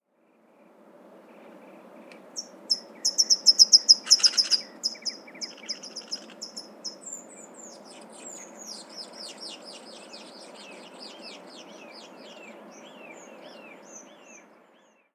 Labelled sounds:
California Towhee (Melozone crissalis)
- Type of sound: duet, song
- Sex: female, male
- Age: adult
- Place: Templeton, San Luis Obispo County, California, United States
- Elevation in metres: 260
- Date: 2022-07-16 9:11
- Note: Microphone set up on roof through window ceiling vent, left to record remotely. (Sennheiser ME66 shotgun mic, Marantz PMD 661)